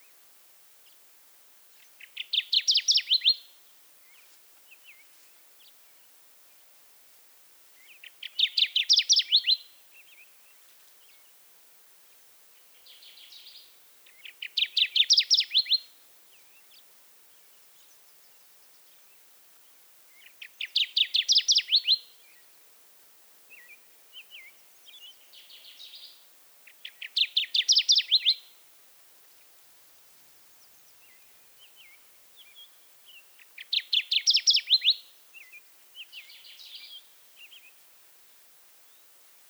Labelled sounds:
Kirtland's Warbler (Setophaga kirtlandii)
- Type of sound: song